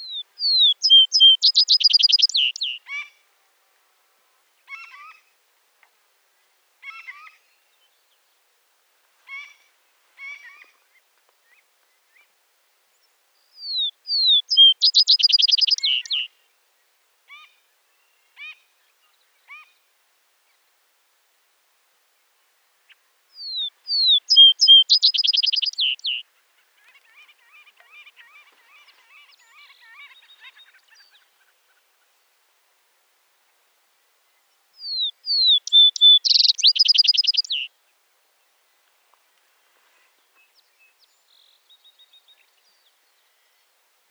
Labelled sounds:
Vesper Sparrow (Pooecetes gramineus)
- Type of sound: song